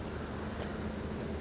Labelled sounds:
Tree Pipit (Anthus trivialis)
- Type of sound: flight call
- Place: Wijk bij Duurstede, Wijk bij Duurstede, Utrecht, Netherlands
- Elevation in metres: 4
- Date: 2021-10-02 09:00
- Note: Flight call given during autumn migration. Olympus LS12 with 2 Primo EM 172 mics